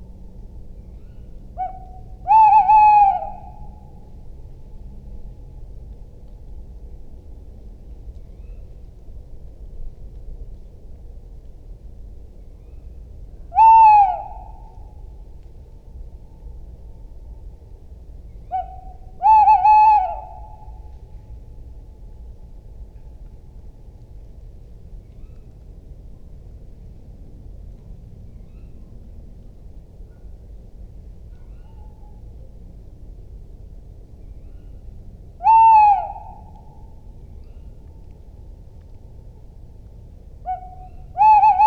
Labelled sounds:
Tawny Owl (Strix aluco)
- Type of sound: song